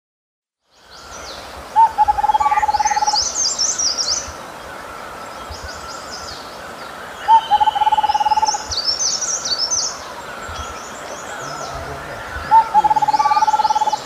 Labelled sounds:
White-browed Scimitar Babbler (Pomatorhinus schisticeps)
- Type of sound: song
- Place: Wangdinong camp, north of Zhemgang, Trongsa, Bhutan
- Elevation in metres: 1000
- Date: 1994-05-07 07:30